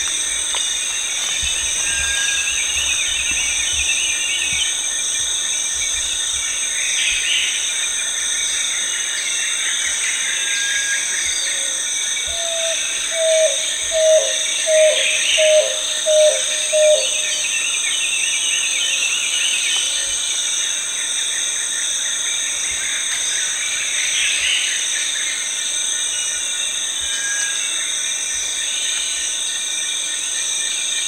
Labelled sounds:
Bare-cheeked Trogon (Apaloderma aequatoriale)
- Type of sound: song